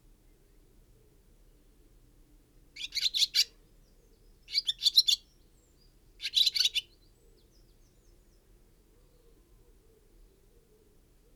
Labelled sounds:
Barn Swallow (Hirundo rustica)
- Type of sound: song